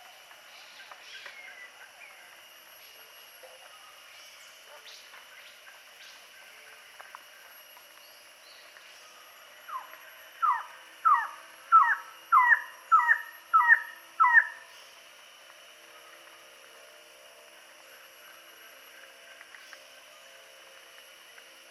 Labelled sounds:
Red-naped Trogon (Harpactes kasumba)